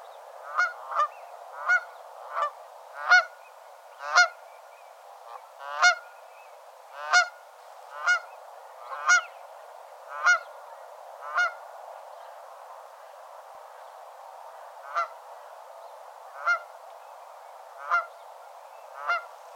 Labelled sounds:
Canada Goose (Branta canadensis)
- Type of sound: song